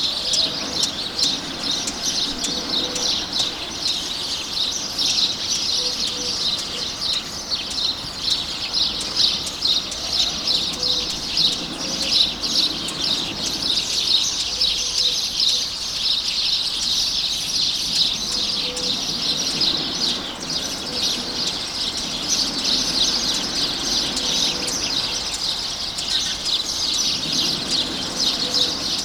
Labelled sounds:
House Sparrow (Passer domesticus)